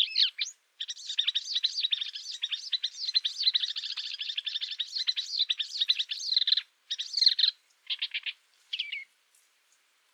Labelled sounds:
Paddyfield Warbler (Acrocephalus agricola)
- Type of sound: song